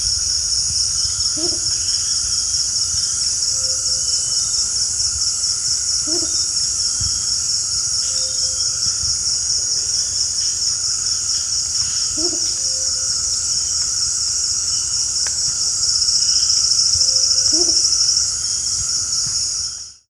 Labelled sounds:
Amazonian Motmot (Momotus momota)
- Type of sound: song
- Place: Sani Lodge, Sucumbíos, Ecuador
- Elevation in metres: 240
- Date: 2019-05-24 17:00